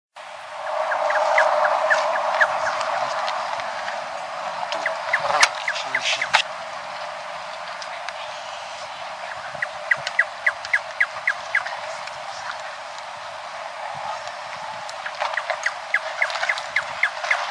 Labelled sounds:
Sandy Gallito (Teledromas fuscus)
- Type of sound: song
- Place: Amaicha del Valle, Tucuman, Argentina
- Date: 2005-03-25